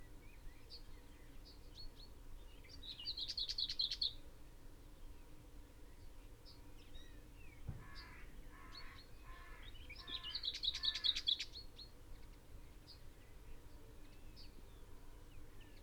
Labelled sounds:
Lesser Whitethroat (Curruca curruca)
- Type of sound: song
- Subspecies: curruca
- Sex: male
- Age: adult
- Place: Ryedale District, (near Weaverthorpe), North Yorkshire, England, United Kingdom
- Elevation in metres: 90
- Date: 2021-05-08 05:58